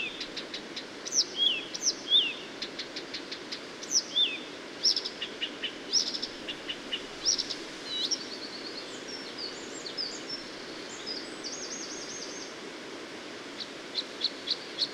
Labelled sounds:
Blyth's Reed Warbler (Acrocephalus dumetorum)
- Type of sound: song